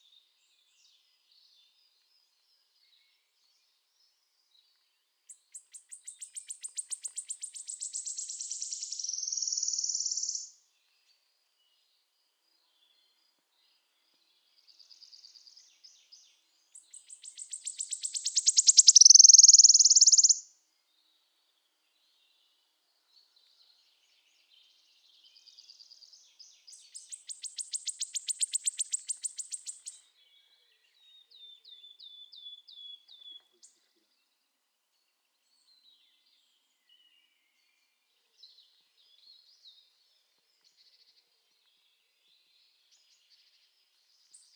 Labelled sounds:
Wood Warbler (Phylloscopus sibilatrix)
- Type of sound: song